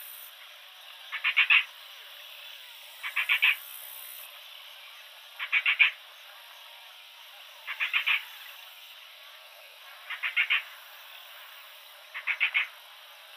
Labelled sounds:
Least Bittern (Ixobrychus exilis)
- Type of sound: call